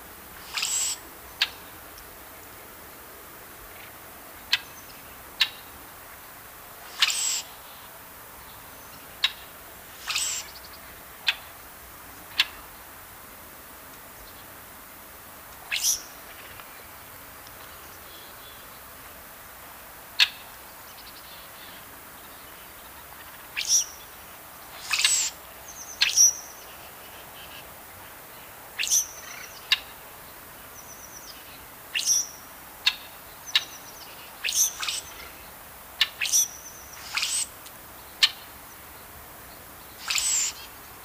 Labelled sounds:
Brewer's Blackbird (Euphagus cyanocephalus)